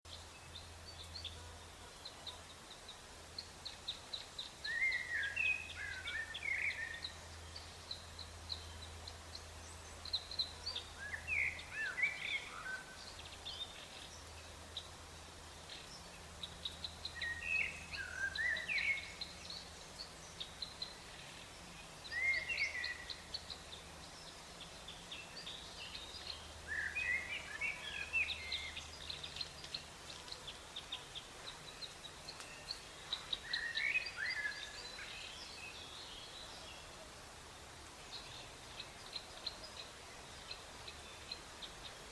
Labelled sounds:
Red Crossbill (Loxia curvirostra)
- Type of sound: call, song
- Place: Königstuhl Heidelberg, Germany
- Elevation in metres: 550
- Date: 2019-05-24 13:35